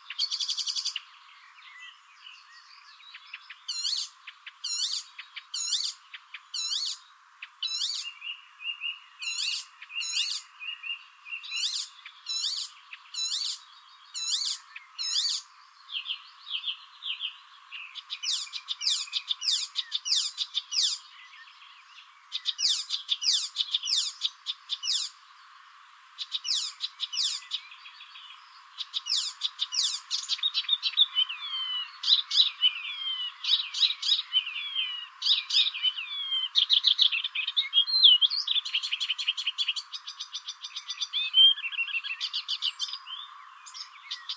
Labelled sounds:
Icterine Warbler (Hippolais icterina)
- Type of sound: song